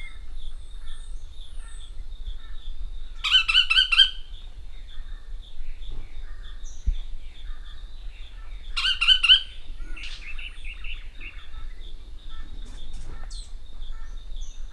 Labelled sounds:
White-eyed Foliage-gleaner (Automolus leucophthalmus)
- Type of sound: song